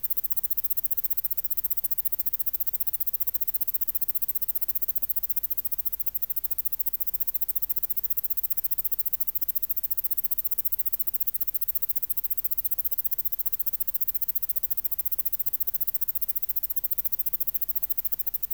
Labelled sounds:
Mormon Cricket (Anabrus simplex)
- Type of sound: calling song